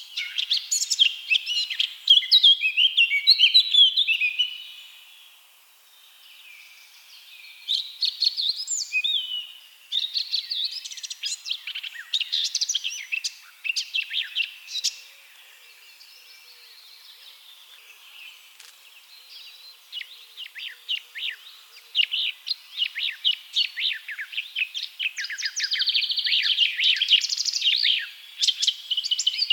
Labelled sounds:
Eurasian Blackcap (Sylvia atricapilla)